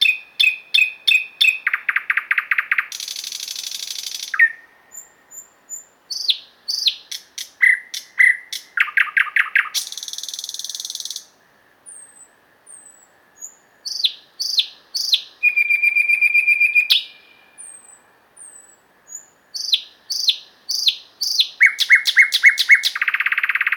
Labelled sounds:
Thrush Nightingale (Luscinia luscinia)
- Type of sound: song